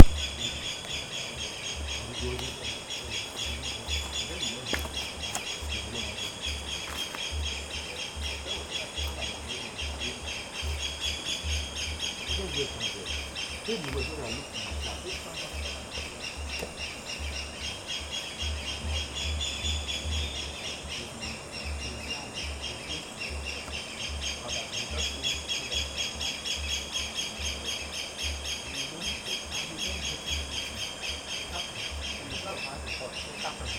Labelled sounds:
African Pied Hornbill (Lophoceros fasciatus)
- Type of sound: masl call
- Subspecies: semifasciatus
- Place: Ankasa NP Ghana, Ghana
- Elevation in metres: 20
- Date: 2021-11-10 09:30